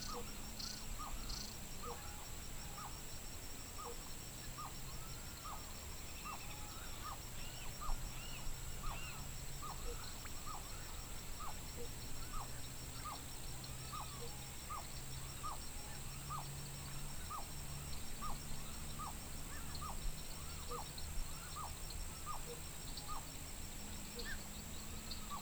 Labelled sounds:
Stripe-backed Bittern (Ixobrychus involucris)
- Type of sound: song